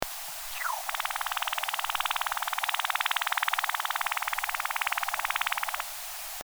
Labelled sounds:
Sharp-tailed Sandpiper (Calidris acuminata)
- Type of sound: song
- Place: Allaikhovsky District, Sakha Republic, Russian Federation
- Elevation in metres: 10
- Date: 2018-06-26 12:00